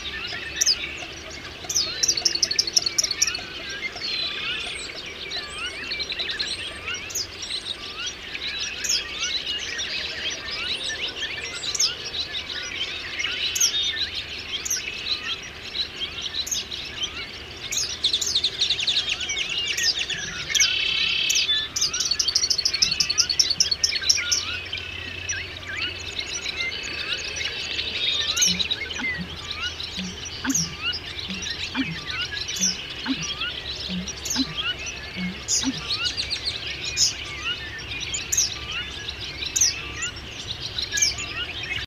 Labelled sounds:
Eastern Kingbird (Tyrannus tyrannus)
- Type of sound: call